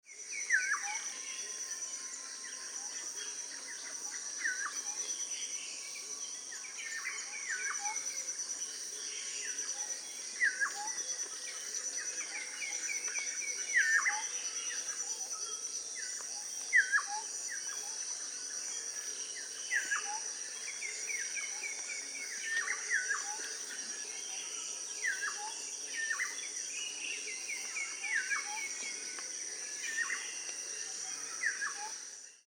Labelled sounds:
Black-winged Oriole (Oriolus nigripennis)
- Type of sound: song
- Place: Nsuta Forest, Ghana
- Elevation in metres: 60
- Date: 2017-11-07 07:42